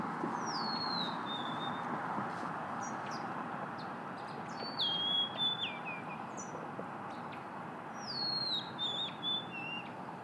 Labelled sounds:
Golden-crowned Sparrow (Zonotrichia atricapilla)
- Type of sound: song
- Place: Arcata, Humboldt County, California, United States
- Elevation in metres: 10
- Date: 2015-10-23 07:20